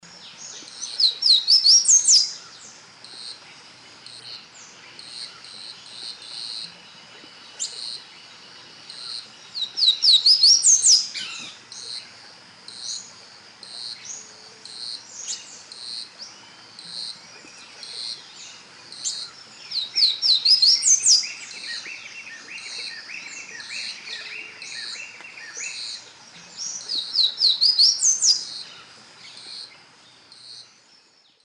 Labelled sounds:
Golden-crowned Warbler (Basileuterus culicivorus)
- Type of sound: call, song
- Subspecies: auricapilla
- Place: Pirapora, MG. Córrego dos Ovos, Brazil
- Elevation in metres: 540
- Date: 1999-12-17 06:41
- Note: Gallery forest in caatinga